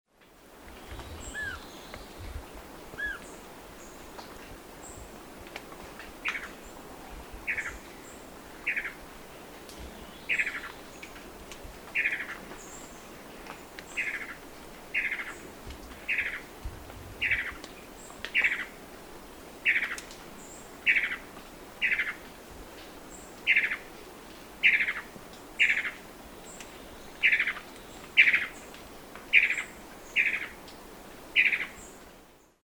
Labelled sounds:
Bicolored Antvireo (Dysithamnus occidentalis)
- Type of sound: call
- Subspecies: punctitectus
- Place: Napo: 'Cabañas San Isidro', 1-2 km SW Cosanga, Ecuador
- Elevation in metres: 2100